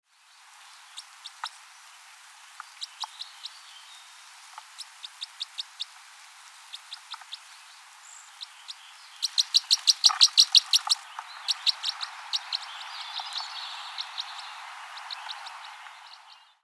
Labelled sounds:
Red Crossbill (Loxia curvirostra)
- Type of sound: call
- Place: Roche Lake Rd, Thompson-Nicola, British Columbia, Canada
- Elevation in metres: 750
- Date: 2016-07-01 10:30
- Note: Calls from a pair in a juniper at the roadside